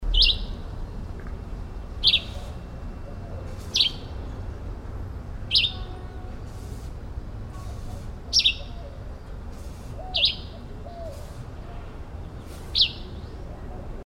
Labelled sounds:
Yellow-green Vireo (Vireo flavoviridis)
- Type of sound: song
- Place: Heredia, Heredia, Heredia Province, Costa Rica
- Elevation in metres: 1100
- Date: 2014-03-17 08:30